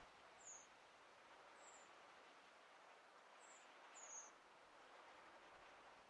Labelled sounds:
Redwing (Turdus iliacus)
- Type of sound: nocturnal flight call
- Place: North Ronaldsay Bird Observatory, United Kingdom
- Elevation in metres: 10
- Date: 2022-10-05 02:34
- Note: Redwings migrating at night over the bird obs following a big of migration of birds onto the island in the day